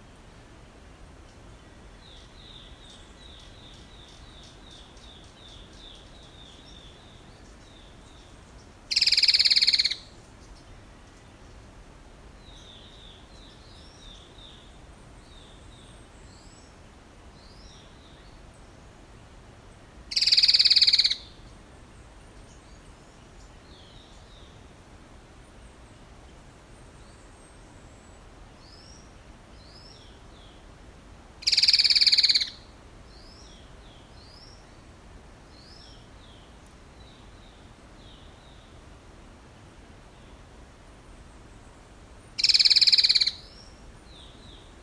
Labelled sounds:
Trilling Tapaculo (Scytalopus parvirostris)
- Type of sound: call